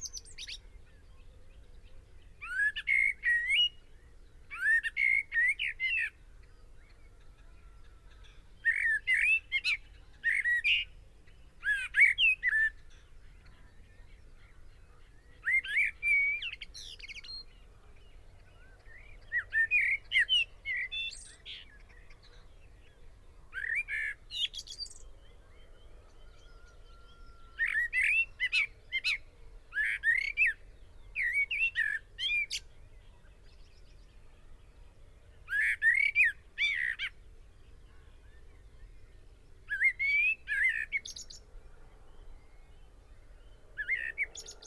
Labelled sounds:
Common Blackbird (Turdus merula)
- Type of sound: song